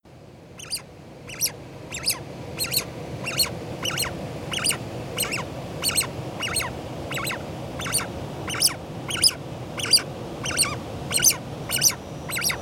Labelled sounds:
Wedge-tailed Shearwater (Ardenna pacifica)
- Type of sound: begging call
- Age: juvenile
- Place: Petite Île, Saint Pierre, France
- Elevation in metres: 20
- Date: 2016-02-05 02:30
- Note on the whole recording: Begging call of a downy chick whilst it was being fed by an adult within the nest